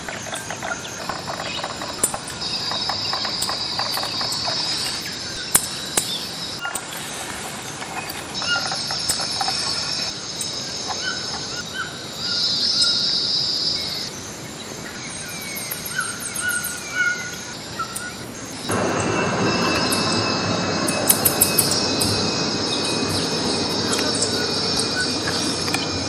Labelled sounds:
Spotted Tanager (Ixothraupis punctata)
- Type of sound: call, flight call
- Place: Manaus, Amazonas, Brazil
- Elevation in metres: 110
- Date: 2019-07-31 8:33